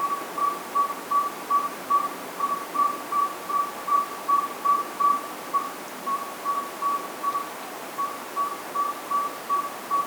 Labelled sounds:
Northern Saw-whet Owl (Aegolius acadicus)
- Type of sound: song